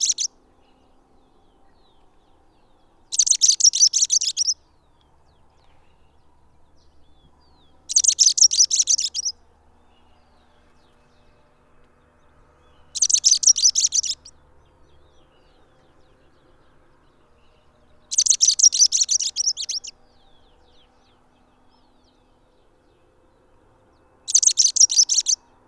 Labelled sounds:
Black-throated Flowerpiercer (Diglossa brunneiventris)
- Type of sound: song